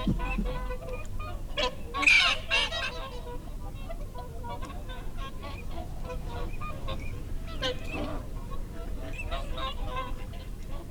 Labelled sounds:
Whooper Swan (Cygnus cygnus)